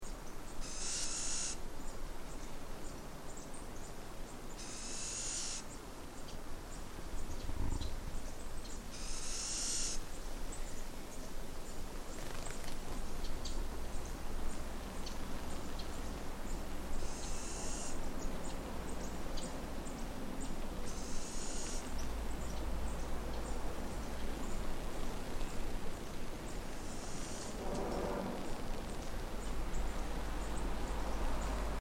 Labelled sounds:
Flame-throated Warbler (Oreothlypis gutturalis)
- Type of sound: call
- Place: Restaurante La Georgina, Cerro de la Muerte, San Jose, Costa Rica
- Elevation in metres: 3000
- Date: 2014-11-21 14:00